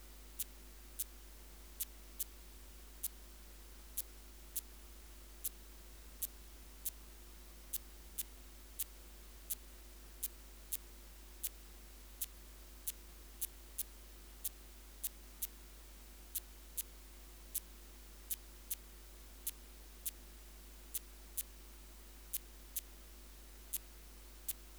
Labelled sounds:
Raymond's Bush-cricket (Yersinella raymondii)
- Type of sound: calling song